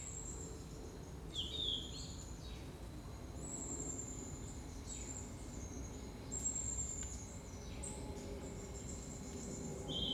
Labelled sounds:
Yellow-rumped Flycatcher (Ficedula zanthopygia)
- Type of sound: song
- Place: Zhaomushan Forest Park, Chongqing, Chongqing, China
- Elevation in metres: 300
- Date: 2022-05-29 16:34